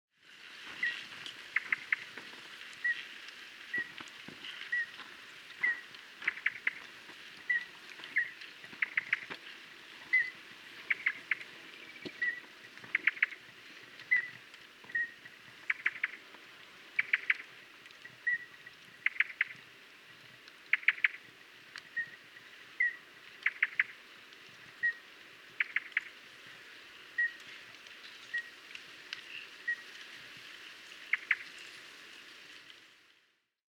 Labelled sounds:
Olive-crowned Crescentchest (Melanopareia maximiliani)
- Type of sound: call
- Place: Pampa de Achala, Córdoba, Argentina
- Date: 2013-10-26 12:00